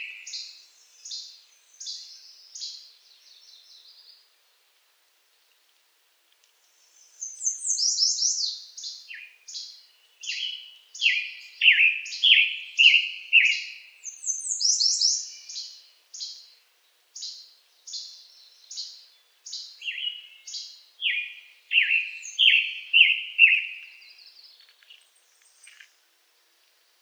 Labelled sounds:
Western Tanager (Piranga ludoviciana)
- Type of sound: song